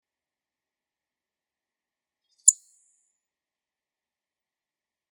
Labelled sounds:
Song Thrush (Turdus philomelos)
- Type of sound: flight call
- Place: Stockholm, Stockholm Municipality, Stockholms län, Sweden
- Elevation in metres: 50
- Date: 2020-09-24 22:10